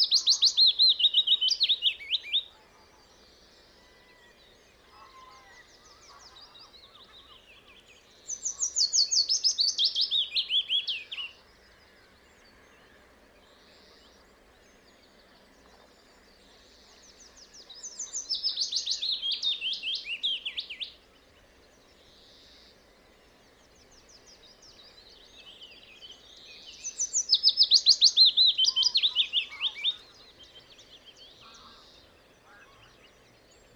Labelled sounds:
Willow Warbler (Phylloscopus trochilus)
- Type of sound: song